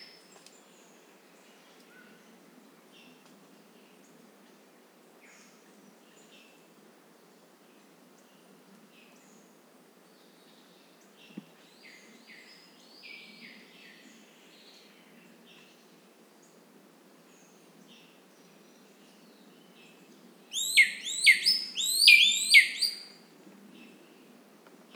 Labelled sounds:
Cinnamon-vented Piha (Lipaugus lanioides)
- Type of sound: song